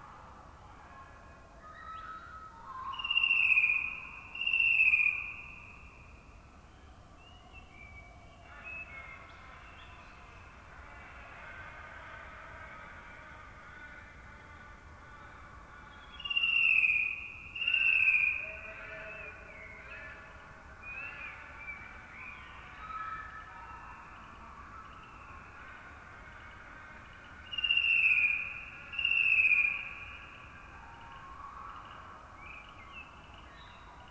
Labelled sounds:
Fan-tailed Cuckoo (Cacomantis flabelliformis)